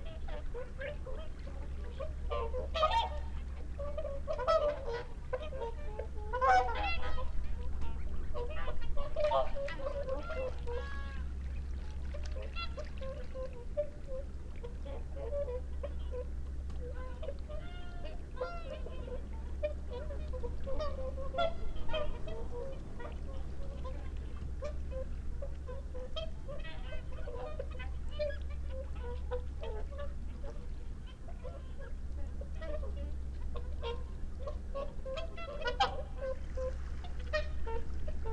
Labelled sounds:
Whooper Swan (Cygnus cygnus)